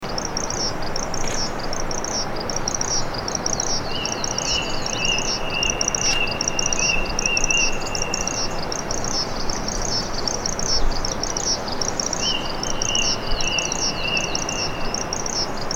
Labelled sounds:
Spotted Bush Warbler (Locustella thoracica)
- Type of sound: song
- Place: Primeval Forest area, Jiuzhaigou National Park, Sichuan, China
- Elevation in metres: 2600
- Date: 2012-05-27 10:25
- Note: singing from edge of lake. Not seen. Probably same bird as XC110720